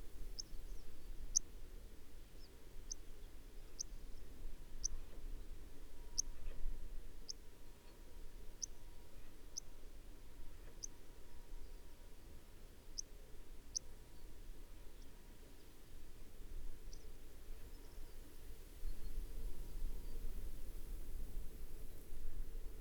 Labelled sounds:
Corn Bunting (Emberiza calandra)
- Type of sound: call